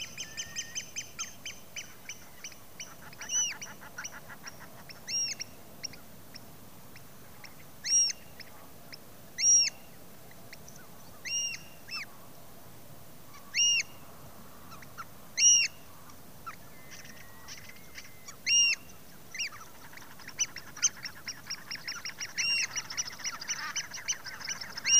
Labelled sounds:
Eurasian Oystercatcher (Haematopus ostralegus)
- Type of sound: nocturnal flight call